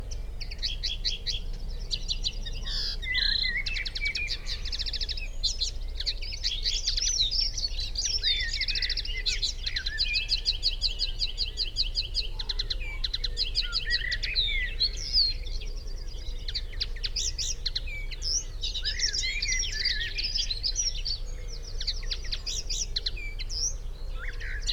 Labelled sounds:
Common Linnet (Linaria cannabina)
- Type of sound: call, flight call, song
- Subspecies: cannabina
- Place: Ryedale District, (near Helperthorpe), North Yorkshire, England, United Kingdom
- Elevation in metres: 80
- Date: 2019-05-13 05:15